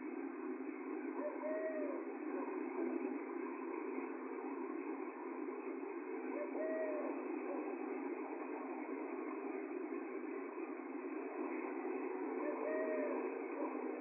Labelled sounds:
Eurasian Collared Dove (Streptopelia decaocto)